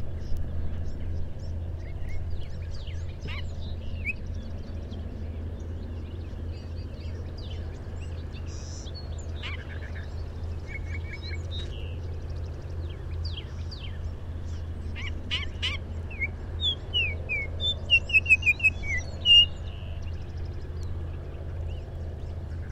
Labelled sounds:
Altamira Oriole (Icterus gularis)
- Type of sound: song